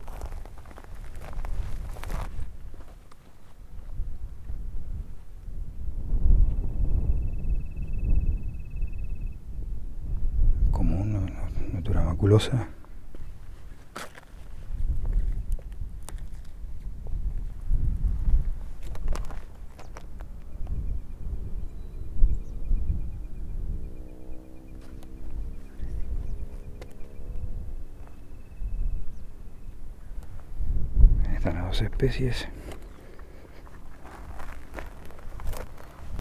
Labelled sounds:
Darwin's Nothura (Nothura darwinii)
- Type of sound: song
- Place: Estancia La Malvina, Santa Rosa, Capital, La Pampa, Argentina
- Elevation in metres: 130
- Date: 2011-11-12 14:30
- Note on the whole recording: RPB. Nothura maculosa song behind (faster,higher). With the Daniela Acevedo collaboration. The same individual